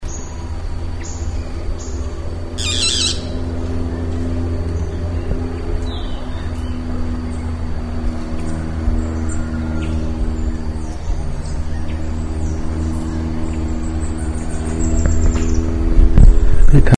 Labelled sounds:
Boat-billed Flycatcher (Megarynchus pitangua)
- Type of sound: song
- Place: Laguna de Pedro Palo (cundinamarca), Colombia
- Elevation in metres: 1900
- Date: 2009-08-16 08:00